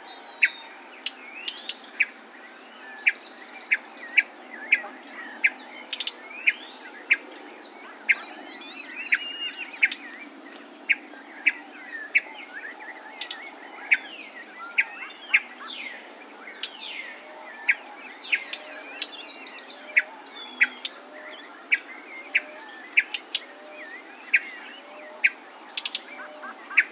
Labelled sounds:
Banded Wren (Thryophilus pleurostictus)